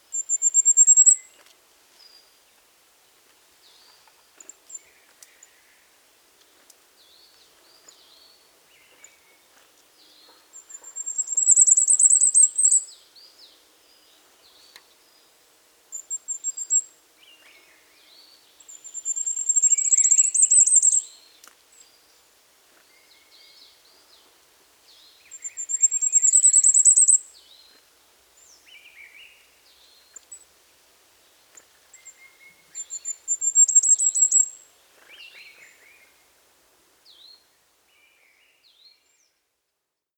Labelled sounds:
Common Firecrest (Regulus ignicapilla)
- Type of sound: song?